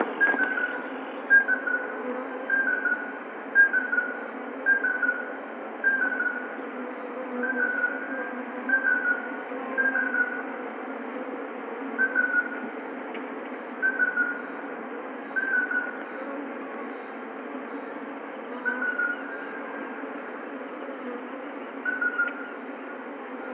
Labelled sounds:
Chestnut-headed Crake (Rufirallus castaneiceps)
- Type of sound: alarm call, song
- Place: Nueva Esperanza, Federico Roman, Pando Department, Bolivia
- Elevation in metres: 150
- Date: 2021-08-28 17:56
- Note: I assume it is Chestnut-headed Crake. There were millions of bees and cicades which affected the quality of the sound